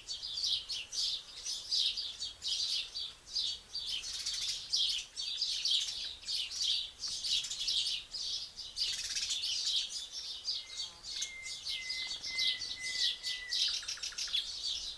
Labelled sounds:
House Sparrow (Passer domesticus)